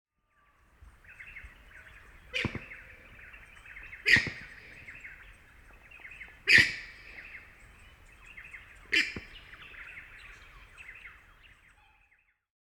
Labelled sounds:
Australasian Swamphen (Porphyrio melanotus)
- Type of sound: song
- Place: Dunn's Swamp, Wollemi National Park, New South Wales, Australia
- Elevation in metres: 650
- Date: 2020-06-30 07:30